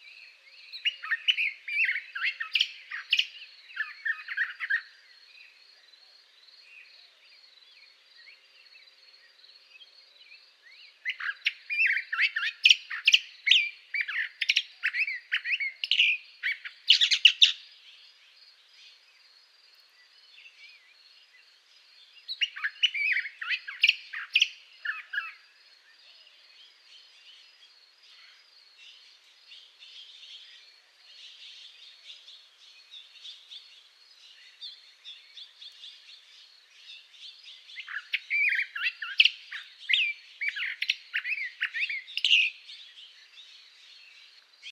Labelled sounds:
Curve-billed Thrasher (Toxostoma curvirostre)
- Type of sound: song